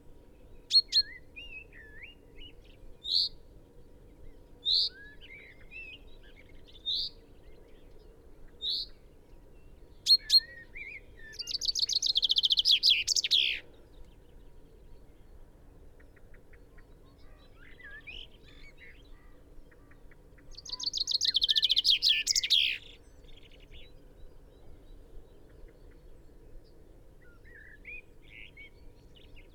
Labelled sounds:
Common Chaffinch (Fringilla coelebs)